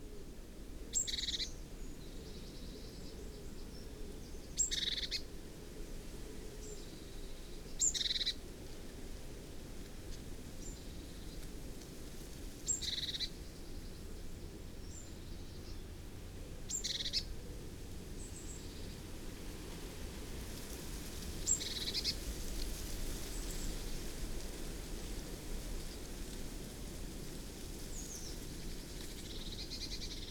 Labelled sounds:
Great Tit (Parus major)
- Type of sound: call